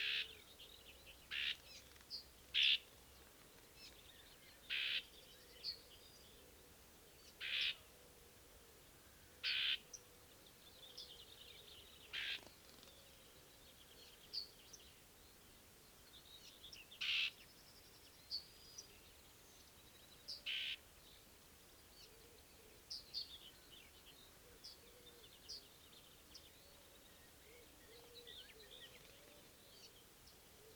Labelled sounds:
Common Whitethroat (Curruca communis)
- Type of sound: call